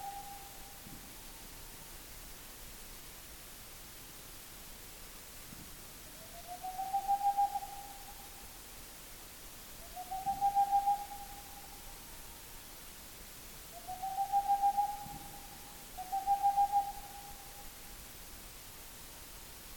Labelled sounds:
Boreal Owl (Aegolius funereus)
- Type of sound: song